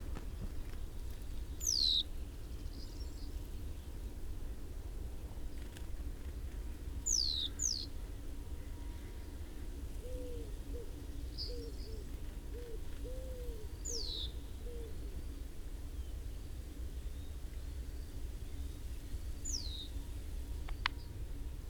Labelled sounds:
Great Tit (Parus major)
- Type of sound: call
- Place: Ryedale District (near West Heslerton), North Yorkshire, England, United Kingdom
- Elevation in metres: 150
- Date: 2017-05-23 08:12